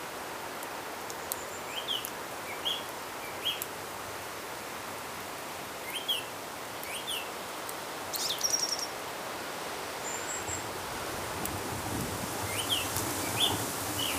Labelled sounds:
Song Thrush (Turdus philomelos)
- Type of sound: song
- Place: Baix Empordà (near Jafre), Girona, Catalunya, Spain
- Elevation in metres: 40
- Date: 2024-03-03 07:00